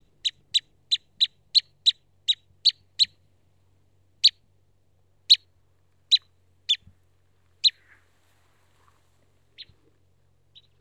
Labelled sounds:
Cordilleran Canastero (Asthenes modesta)
- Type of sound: alarm call, call
- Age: adult
- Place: Santa Ana, Valle Grande Department, Jujuy Province, Argentina
- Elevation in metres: 4100
- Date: 2023-06-25 09:10
- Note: Calling from rocks and then fly to dense grass